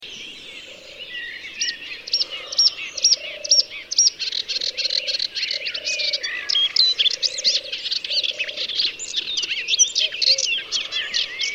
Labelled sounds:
Melodious Warbler (Hippolais polyglotta)
- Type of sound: song
- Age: adult
- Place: Le Breuil, Allier, Auvergne-Rhône-Alpes, France
- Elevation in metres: 380
- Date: 2021-05-16 07:00